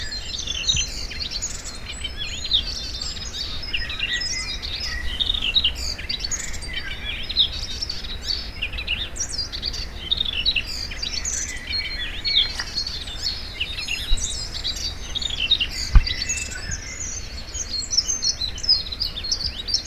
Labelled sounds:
Melodious Warbler (Hippolais polyglotta)
- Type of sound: song
- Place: Castricum, Castricum, Noord-Holland, Netherlands
- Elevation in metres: 10
- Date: 2018-05-26 07:00